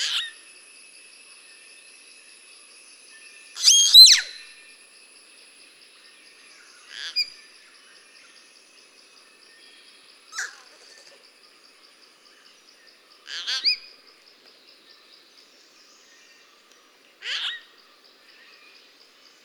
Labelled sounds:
Southern Hill Myna (Gracula indica)
- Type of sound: call